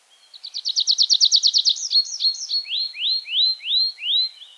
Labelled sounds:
Tree Pipit (Anthus trivialis)
- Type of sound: song
- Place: Birkenfeld (near Sienhachenbach), Rheinland-Pfalz, Germany
- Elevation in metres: 340
- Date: 1996-05-05 13:07